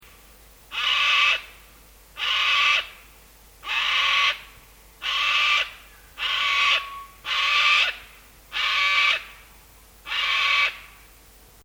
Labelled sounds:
Sulphur-crested Cockatoo (Cacatua galerita)
- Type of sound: call
- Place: Bomerah Ck, near Coolah, NSW, Australia
- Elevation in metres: 552
- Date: 2004-06-01 10:45
- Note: harsh calls from 1